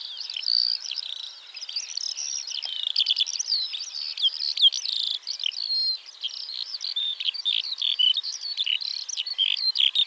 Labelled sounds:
Calandra Lark (Melanocorypha calandra)
- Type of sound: song